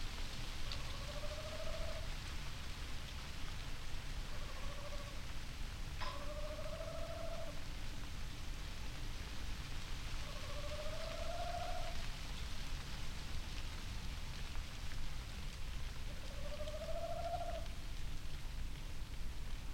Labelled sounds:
Tawny Owl (Strix aluco)
- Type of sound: call